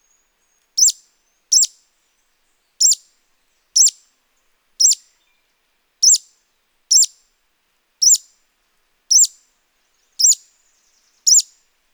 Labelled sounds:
Inca Flycatcher (Leptopogon taczanowskii)
- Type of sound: call